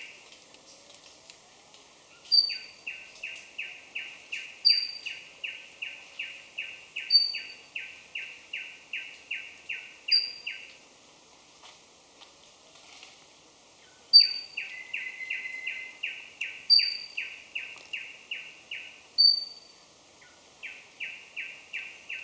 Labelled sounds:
Sakhalin Leaf Warbler (Phylloscopus borealoides)
- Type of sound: call